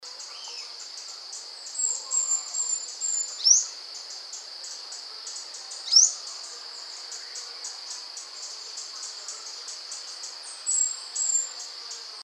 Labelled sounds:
Handsome Sunbird (Aethopyga bella)
- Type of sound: call
- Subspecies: bonita
- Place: Nug-As Forest, Alcoy, Cebu, Central Visayas, Philippines
- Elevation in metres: 750
- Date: 2020-02-29 10:33
- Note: Calls at 3.5s and 6s